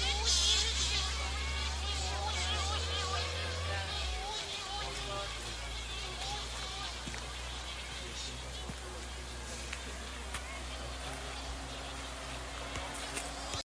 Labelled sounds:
Cory's Shearwater (Calonectris borealis)
- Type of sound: call